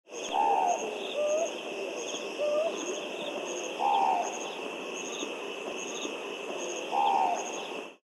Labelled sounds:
Andaman Hawk-Owl (Ninox affinis)
- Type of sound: song
- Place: Road to Chidya Tapu, South Andaman County, Andaman and Nicobar Islands, India
- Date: 2017-04-21 18:15